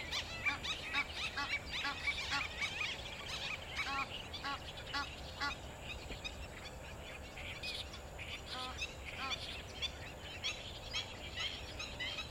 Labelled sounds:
White-tailed Lapwing (Vanellus leucurus)